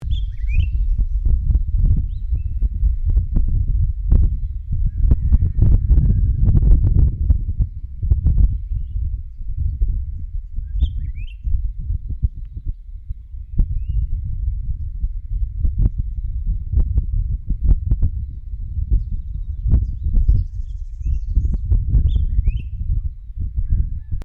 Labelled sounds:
Waller's Starling (Onychognathus walleri)
- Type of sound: call
- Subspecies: preussi
- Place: Moka-Biao Trail, Bioko Sur, Equatorial Guinea
- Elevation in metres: 1600
- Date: 2013-01-30 07:00
- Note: Two birds calling back and forth in Moka, at the lower end of the Moka-Biao trail